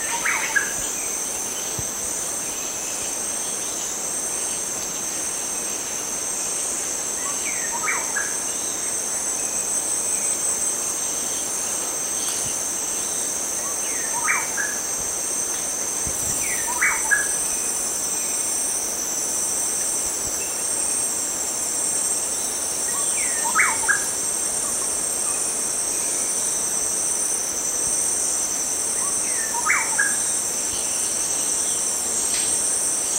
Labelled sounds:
Black-bellied Wren (Pheugopedius fasciatoventris)
- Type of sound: song